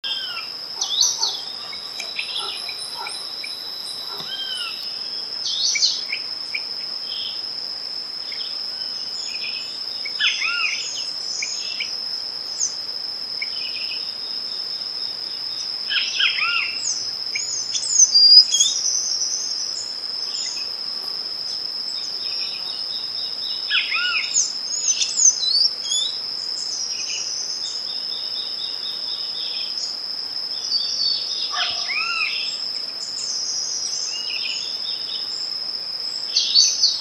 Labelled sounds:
Forest Elaenia (Myiopagis gaimardii)
- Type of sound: song
- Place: Reserva do Setor Sítio de Recreio Caraíbas-Goiânia, Goiás, Brazil
- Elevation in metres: 750
- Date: 2018-10-07 7:30
- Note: Ave cantava no extrato alto em uma reserva de mata ciliar. Acredito que seja maria pechim (Myiopagis gaimardii) Bird sang in the high extract in a ciliary forest reserve. I believe it to be Maria Pechim (Myiopagis gaimardii)